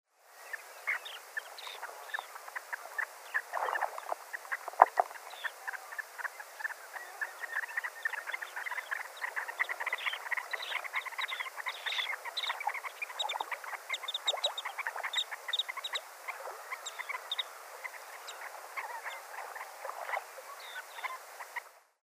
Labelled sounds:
Great Knot (Calidris tenuirostris)
- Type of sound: flight call
- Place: Barr al Hikman, Oman
- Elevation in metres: 0
- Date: 2012-11-20 11:30
- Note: Birds seen